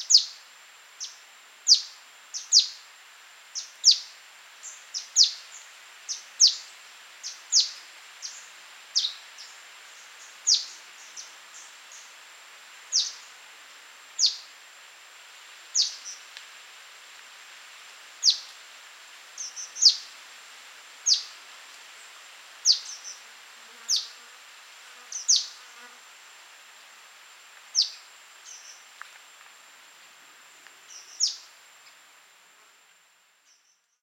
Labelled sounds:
Rufescent Prinia (Prinia rufescens)
- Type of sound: song